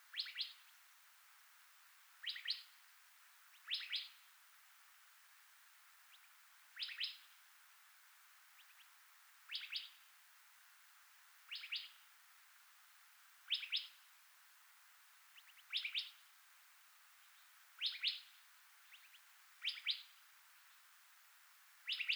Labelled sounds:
Curve-billed Thrasher (Toxostoma curvirostre)